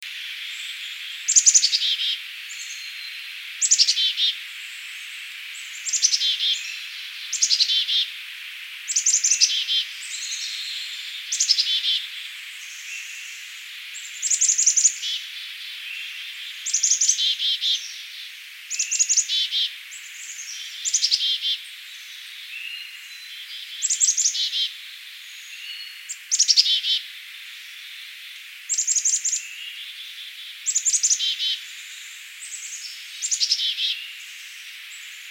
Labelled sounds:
Black-capped Chickadee (Poecile atricapillus)
- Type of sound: call
- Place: Smith Bybee Wetlands, North Portland, Multnomah County, Oregon, United States
- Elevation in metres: 0
- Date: 2020-07-22 11:08